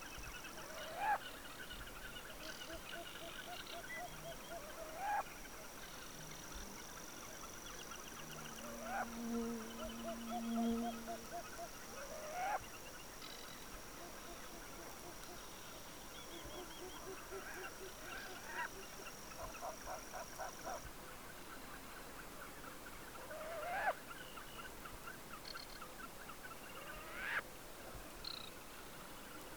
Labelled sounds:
Short-eared Owl (Asio flammeus)